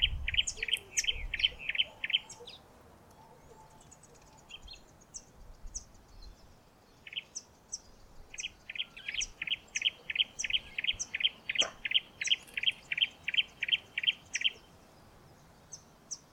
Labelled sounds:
Yellow-breasted Apalis (Apalis flavida)
- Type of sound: song